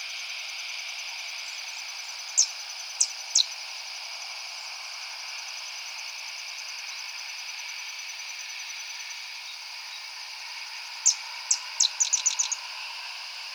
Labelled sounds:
Sedge Wren (Cistothorus stellaris)
- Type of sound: song